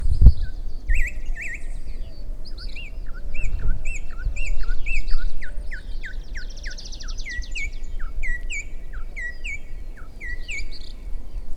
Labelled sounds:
Venezuelan Troupial (Icterus icterus)
- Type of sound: song
- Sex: female
- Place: Cabo Rojo National Wildlife Refuge, Cabo Rojo, Puerto Rico
- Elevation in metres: 20
- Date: 2013-05-31 06:15